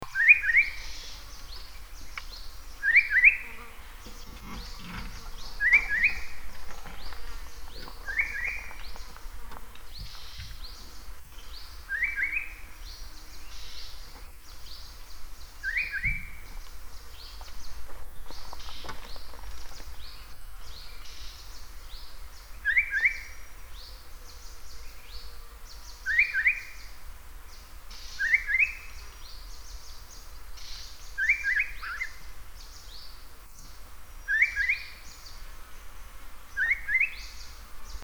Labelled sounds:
Yellow-browed Bulbul (Acritillas indica)
- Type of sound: call, song
- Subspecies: indica
- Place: Bhagawan Mahaveer WLS, Molem, South Goa, Goa, India
- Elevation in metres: 160
- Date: 2014-12-21 12:00